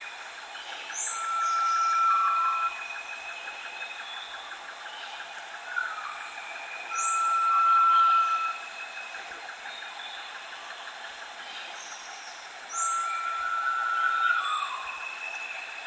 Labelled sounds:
Blue-banded Pitta (Erythropitta arquata)
- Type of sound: song
- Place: Bakalalan, Sarawak, Borneo, Malaysia
- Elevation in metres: 1200
- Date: 2014-11-04 09:30